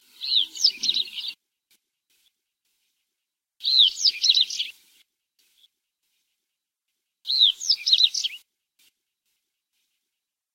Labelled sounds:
Common Reed Bunting (Emberiza schoeniclus)
- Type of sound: song
- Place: Sultan Marshes, Kayseri, Turkey
- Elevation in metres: 1100
- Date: 2007-05-24 07:00